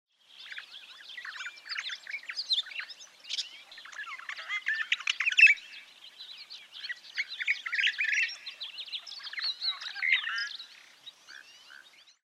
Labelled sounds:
Pale-winged Starling (Onychognathus nabouroup)
- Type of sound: call
- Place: Akkerendam NR, Calvinia, Northern Cape, South Africa
- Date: 2017-09-22 08:00